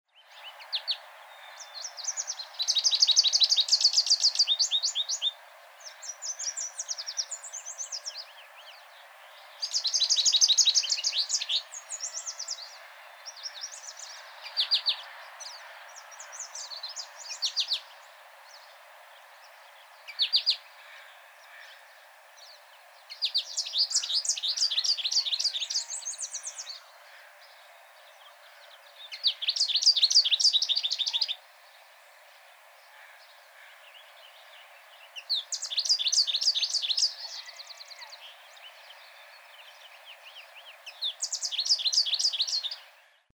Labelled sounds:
American Goldfinch (Spinus tristis)
- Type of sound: call, song
- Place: La Conner, WA, United States
- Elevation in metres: 3
- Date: 2009-05-09 7:50